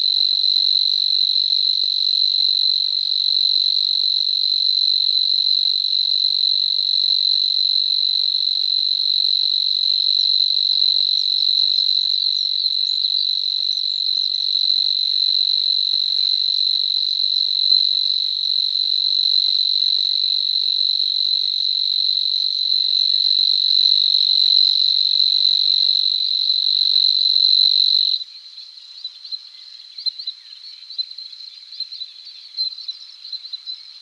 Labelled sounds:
Savi's Warbler (Locustella luscinioides)
- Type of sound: song